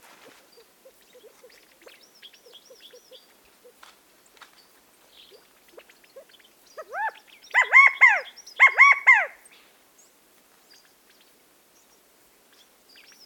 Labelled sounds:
California Quail (Callipepla californica)
- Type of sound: call, song
- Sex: male
- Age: adult
- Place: Sageland, Kern County, California, United States
- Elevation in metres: 1200
- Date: 2022-04-04 07:00